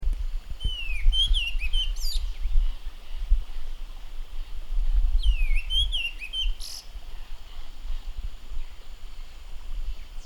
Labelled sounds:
Chiguanco Thrush (Turdus chiguanco)
- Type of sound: song
- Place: Cerro Colorado, Tulumba, Córdoba, Argentina
- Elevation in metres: 550
- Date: 2017-01-22 11:00